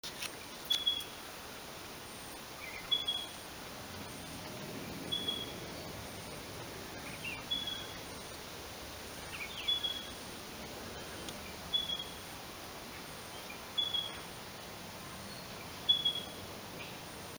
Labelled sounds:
Spotted Pardalote (Pardalotus punctatus)
- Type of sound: call
- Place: Elanora Heights, New South Wales, Australia
- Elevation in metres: 60
- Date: 2016-03-24 12:00